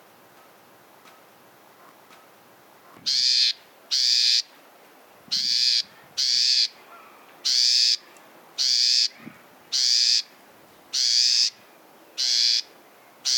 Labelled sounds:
Bewick's Wren (Thryomanes bewickii)
- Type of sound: call
- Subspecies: calophonus
- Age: adult
- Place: Vancouver Island (near Victoria), Capital, British Columbia, Canada
- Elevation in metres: 10
- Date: 2021-03-01 16:30
- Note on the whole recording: Natural calls of single individual, perched and moving every few minutes to new perch several meters distant, and calling again. This is a complete recording when perched for a few minutes. Perched about 2 meters above ground in open view. Sunny spring day with moderate wind